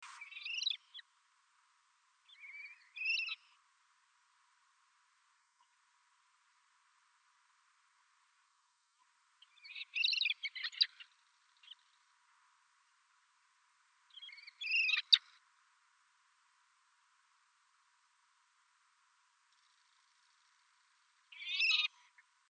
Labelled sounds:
Peregrine Falcon (Falco peregrinus)
- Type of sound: alarm call
- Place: Lommel, Limburg, Vlaams Gewest, Belgium
- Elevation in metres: 50
- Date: 2017-11-02 10:00
- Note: Werd door plaatselijke vogel verdreven(telpost Kristallijn Maatheide)